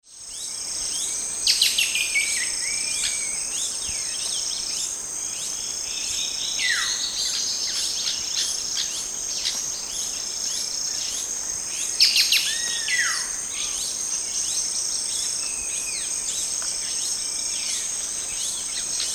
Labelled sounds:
Elegant Woodcreeper (Xiphorhynchus elegans)
- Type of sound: call?
- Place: Amazon Manu Lodge, Madre de Dios, Peru
- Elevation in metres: 260
- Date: 2011-10-11 9:16